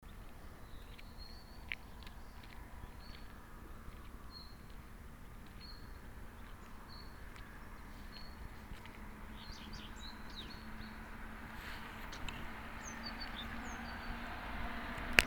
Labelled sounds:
Common Redstart (Phoenicurus phoenicurus)
- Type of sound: call, song
- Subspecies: samamisicus
- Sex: male
- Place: Tbilisi, Didi digomi, Kvemo Kartli, Georgia
- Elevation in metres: 850
- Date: 2011-04-17 05:30